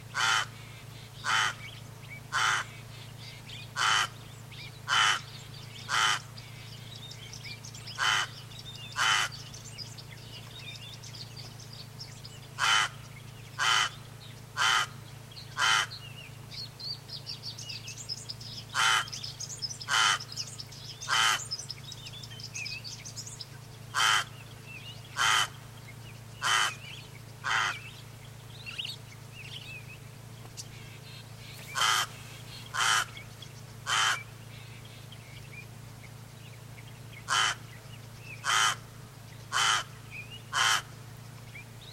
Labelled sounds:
Pied Crow (Corvus albus)
- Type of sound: call